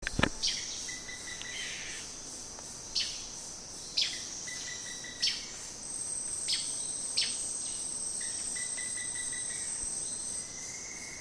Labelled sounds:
Black-chinned Antbird (Hypocnemoides melanopogon)
- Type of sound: call
- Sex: female
- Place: Sabanitas, Inirida, Guainia, Colombia
- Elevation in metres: 90
- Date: 2014-01-31 10:30